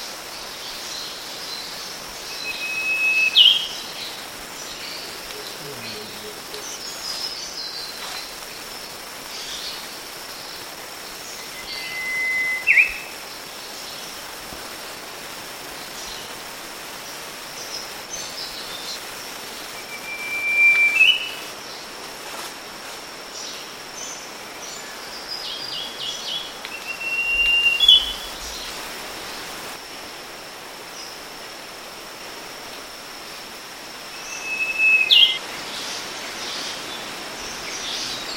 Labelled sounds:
Tanimbar Bush Warbler (Horornis carolinae)
- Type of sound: song